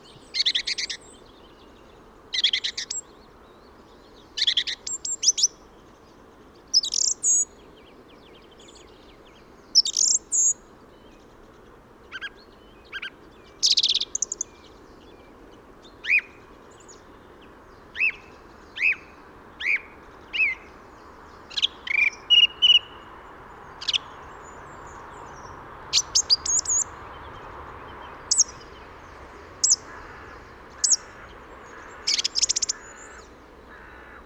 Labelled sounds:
Song Thrush (Turdus philomelos)
- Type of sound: song